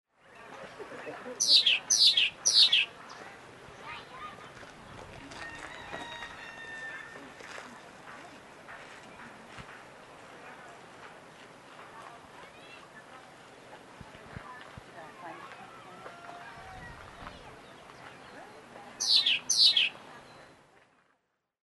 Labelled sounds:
Medium Ground Finch (Geospiza fortis)
- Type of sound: song
- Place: Puerto Baquerizo Moreno, Floreana, Galapagos, Ecuador
- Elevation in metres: 10
- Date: 2008-07-28 07:10